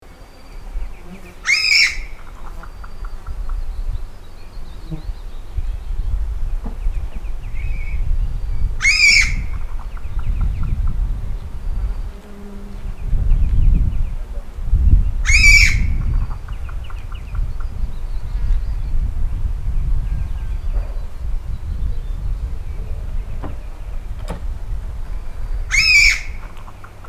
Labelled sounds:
Chinese Bamboo Partridge (Bambusicola thoracicus)
- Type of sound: song
- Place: Emei Feng, Fujian, China
- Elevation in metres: 950
- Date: 2014-06-15 08:00